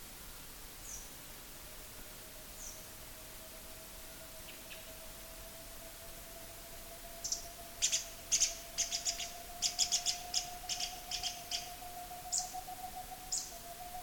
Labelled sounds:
Boreal Owl (Aegolius funereus)
- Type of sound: song
- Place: Grande-Rivière Château, Jura, Bourgogne-Franche-Comté, France
- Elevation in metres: 1100
- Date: 2021-03-28 21:00